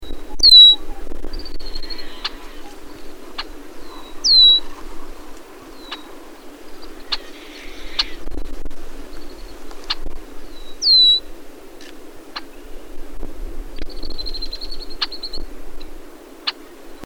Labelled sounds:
Red-winged Blackbird (Agelaius phoeniceus)
- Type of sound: call
- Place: 3 km south of Fishing Lake, SK, Canada
- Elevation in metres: 3
- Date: 2013-06-04 18:43